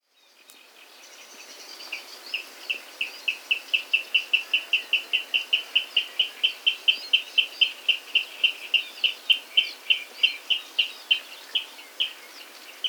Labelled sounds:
Water Rail (Rallus aquaticus)
- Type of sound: song
- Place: Siikalahti, Parikkala, South Karelia, Finland
- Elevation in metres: 70
- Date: 2017-06-15 08:10